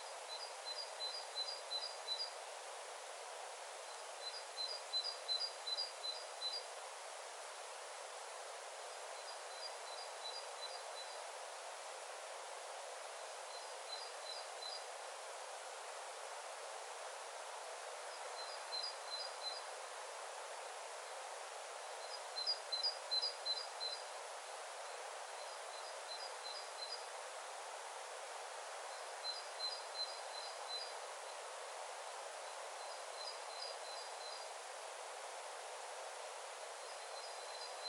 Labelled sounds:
Great Tit (Parus major)